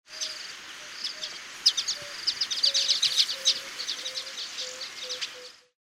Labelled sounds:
Crimson-rumped Waxbill (Estrilda rhodopyga)
- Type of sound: call
- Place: Same - Kisiwani road, Kilimanjaro, Tanzania
- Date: 2019-11-06 17:30